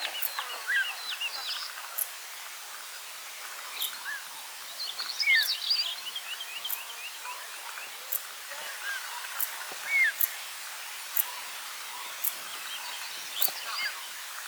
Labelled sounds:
Short-toed Snake Eagle (Circaetus gallicus)
- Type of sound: flight call
- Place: Aumelas, Hérault, Occitanie, France
- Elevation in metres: 200
- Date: 2017-06-10 09:00